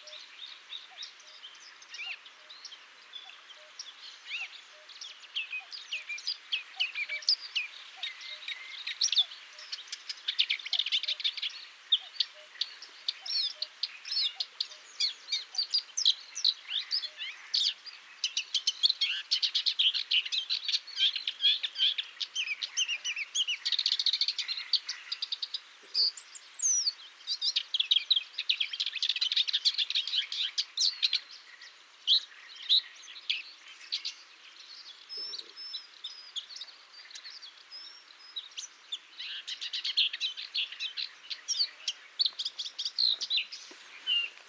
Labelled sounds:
Paddyfield Warbler (Acrocephalus agricola)
- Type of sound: song